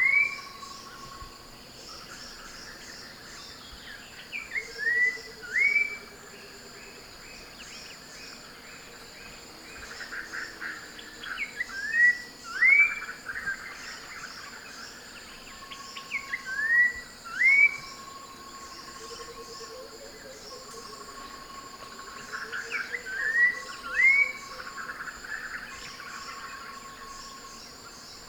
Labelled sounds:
Tanzanian Illadopsis (Illadopsis distans)
- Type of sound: song